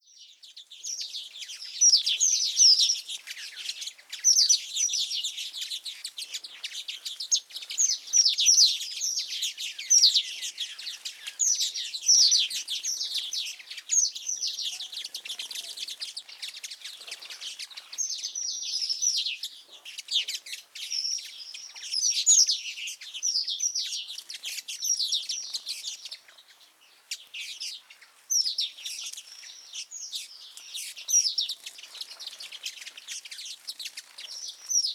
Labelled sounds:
Whiskered Yuhina (Yuhina flavicollis)
- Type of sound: call
- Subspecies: flavicollis
- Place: Mount Pulchowki, central region, Nepal
- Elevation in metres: 2200
- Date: 1986-12-29 09:30
- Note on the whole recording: calls of flock of c 30 birds